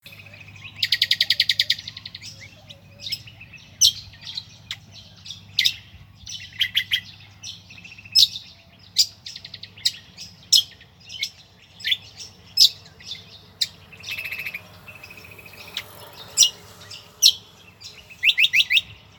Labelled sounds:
Brown Honeyeater (Lichmera indistincta)
- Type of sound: song
- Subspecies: indistincta
- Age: adult
- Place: Nightcliff, Darwin Municipality, Northern Territory, Australia
- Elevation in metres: 10
- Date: 2021-07-23 06:38
- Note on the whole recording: individuals vocalising from different trees; some examples of birds repeating the exact same vocalisation as that just given by another bird